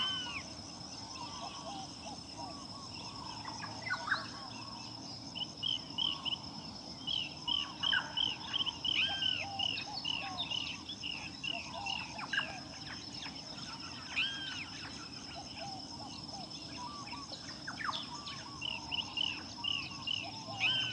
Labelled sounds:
White-browed Crake (Poliolimnas cinereus)
- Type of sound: call